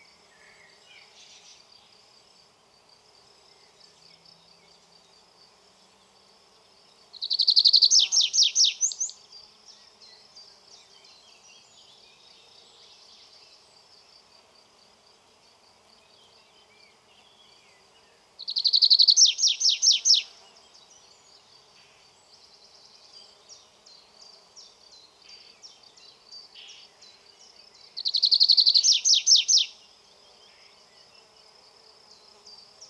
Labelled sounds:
Tree Pipit (Anthus trivialis)
- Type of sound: song